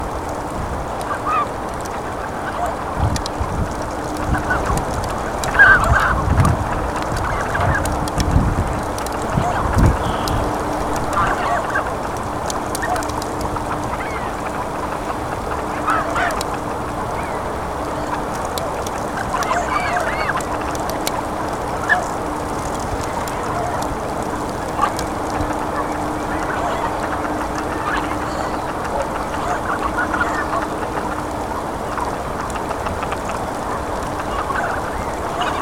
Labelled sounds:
Canvasback (Aythya valisineria)
- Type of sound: call
- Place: Michigan, Belle Isle, United States
- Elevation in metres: 175
- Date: 2007-03-19
- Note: Small flock of about 25 individuals. Males give a wavering 'hooo', females a short 'kut-kut'. Score is applicable to both male and female calls